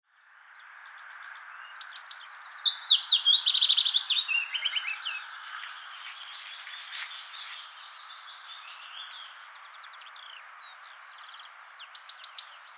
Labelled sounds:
Willow Warbler (Phylloscopus trochilus)
- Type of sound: song
- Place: Lutocin (near Zimolza), Żuromin County, Masovian Voivodeship, Poland
- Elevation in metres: 120
- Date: 2014-04-16 09:30